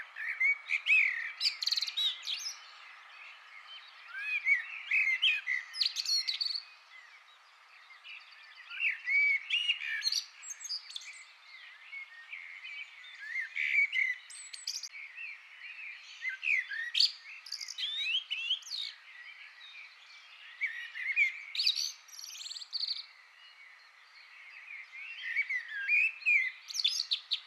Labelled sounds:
Common Blackbird (Turdus merula)